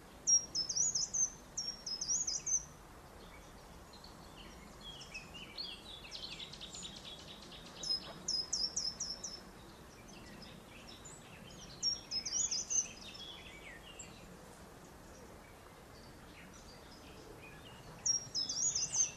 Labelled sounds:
Short-toed Treecreeper (Certhia brachydactyla)